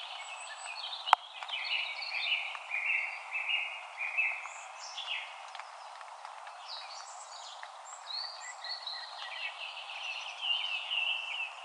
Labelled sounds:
Song Thrush (Turdus philomelos)
- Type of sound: song